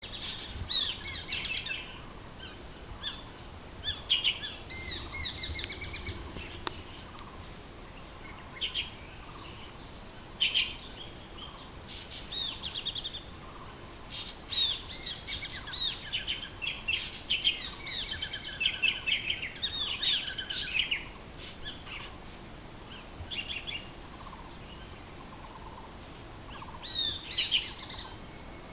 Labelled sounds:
Bronzed Drongo (Dicrurus aeneus)
- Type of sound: song
- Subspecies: braunianus
- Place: Maple Lake, Huben Village, Douliu City, Yunlin County, Taiwan
- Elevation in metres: 200
- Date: 2011-05-10 06:52